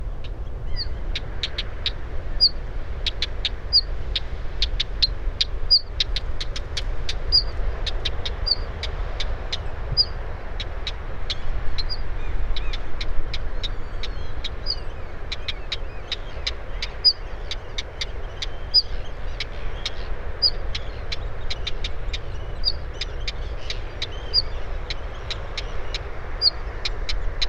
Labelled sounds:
Northern Wheatear (Oenanthe oenanthe)
- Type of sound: call
- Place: Tory Island, County Donegal, County Donegal, Ireland
- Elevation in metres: 10
- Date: 2021-06-05 13:00